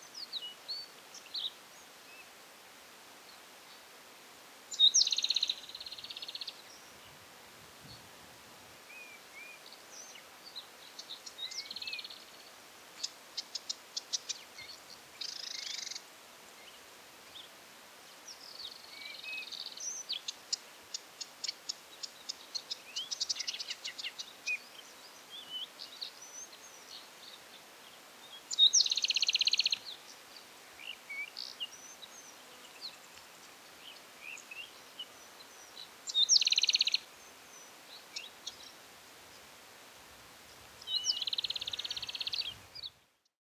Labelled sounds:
Dusky Sunbird (Cinnyris fuscus)